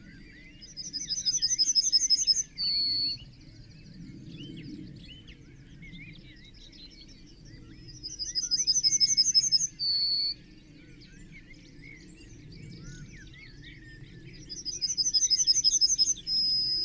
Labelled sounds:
Yellowhammer (Emberiza citrinella)